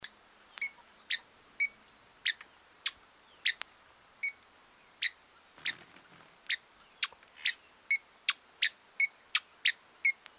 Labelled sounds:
Hooded Visorbearer (Augastes lumachella)
- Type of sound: song
- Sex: male
- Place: Morro do Pai Inácio, Chapada Diamantina, Bahia, Brazil
- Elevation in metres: 1100
- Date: 2002-07-16 17:26
- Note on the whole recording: campo rupestre - same bird as recorded in XC329797 and XC329798